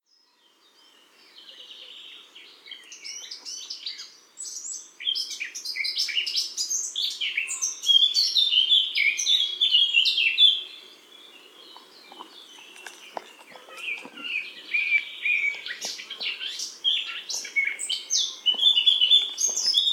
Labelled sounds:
Eurasian Blackcap (Sylvia atricapilla)
- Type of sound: song
- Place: Werkendam, Werkendam, Noord-Brabant, Netherlands
- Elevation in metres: 0
- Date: 2017-07-15 11:00
- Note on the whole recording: Geluid uit een dicht stuk bos aan een kreek